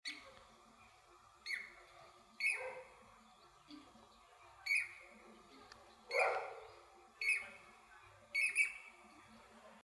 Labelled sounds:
Jacobin Cuckoo (Clamator jacobinus)
- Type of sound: call
- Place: Clement Town, Dehradun, Uttarakhand, India
- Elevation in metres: 600
- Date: 2018-09-14 10:00
- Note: Bird was sitting on a pole on terrace, ~10m away, 20m above ground. Suburban neighbourhood with gardens. Cool, clear morning